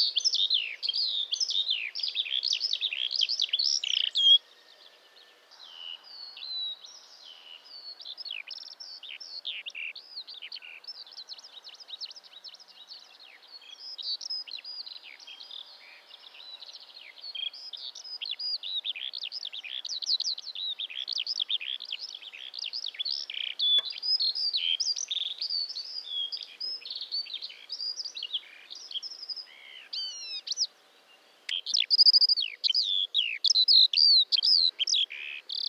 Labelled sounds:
Eurasian Skylark (Alauda arvensis)
- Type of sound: song